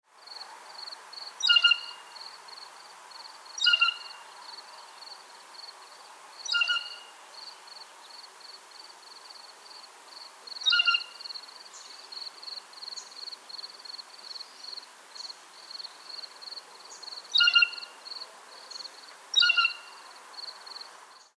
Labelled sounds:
Blue Jay (Cyanocitta cristata)
- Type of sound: call
- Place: George Montgomery Sanctuary, Brome-Missisquoi, Québec, Canada
- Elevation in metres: 70
- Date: 2017-05-27 17:56
- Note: One individual calling from a conspicuous perch. Habitat: mature deciduous forest